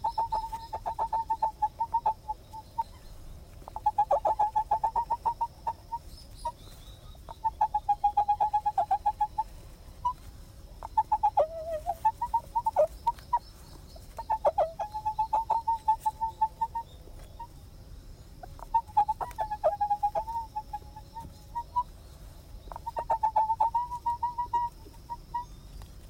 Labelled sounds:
White-necked Petrel (Pterodroma cervicalis)
- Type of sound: call